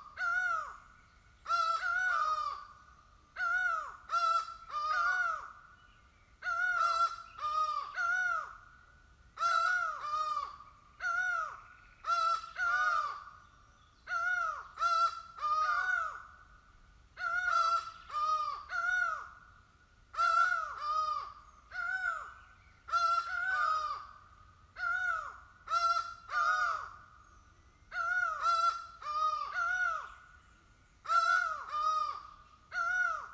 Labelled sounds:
Laughing Falcon (Herpetotheres cachinnans)
- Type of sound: duet